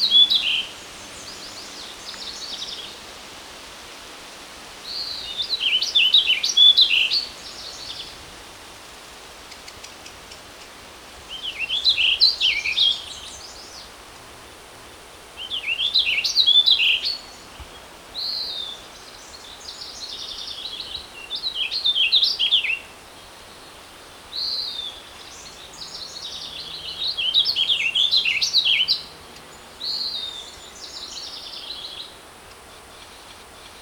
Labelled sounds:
Warbling Vireo (Vireo gilvus)